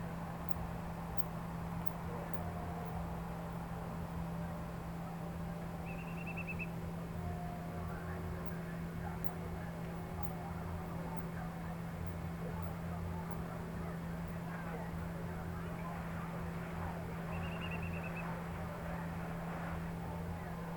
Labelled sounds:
Eurasian Whimbrel (Numenius phaeopus)
- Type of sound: flight call, nocturnal flight call
- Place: Mecklenburg-Vorpommern (near Greifswald), Mecklenburg-Vorpommern, Germany
- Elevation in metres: 0
- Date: 2018-08-19 01:00